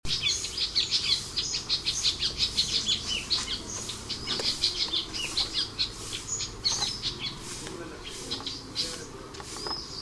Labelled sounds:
White-bellied Drongo (Dicrurus caerulescens)
- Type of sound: call
- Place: road side near amreli gujarat india, India
- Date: 2011-10-21